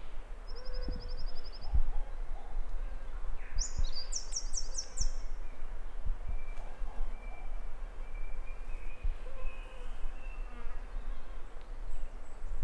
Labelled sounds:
Mistletoebird (Dicaeum hirundinaceum)
- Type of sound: song